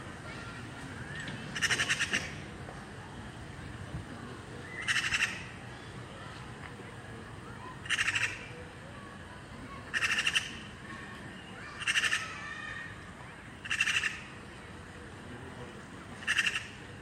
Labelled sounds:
Eurasian Magpie (Pica pica)
- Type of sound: alarm call